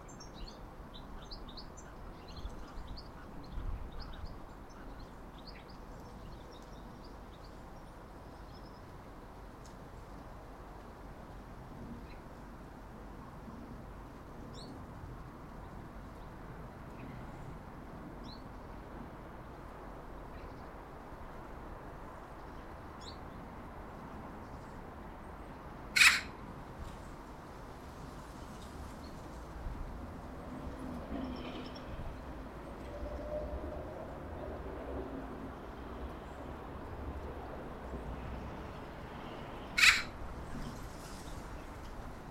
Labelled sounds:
Eurasian Magpie (Pica pica)
- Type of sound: call